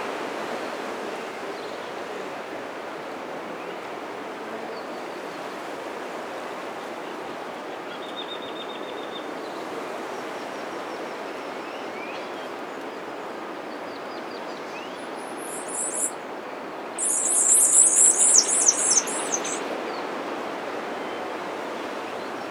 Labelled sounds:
White-eared Ground Sparrow (Melozone leucotis)
- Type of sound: call